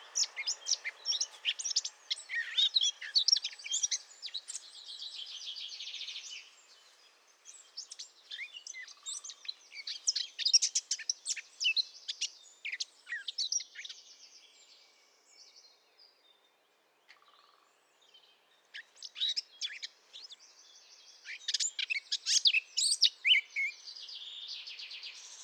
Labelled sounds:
Eurasian Blackcap (Sylvia atricapilla)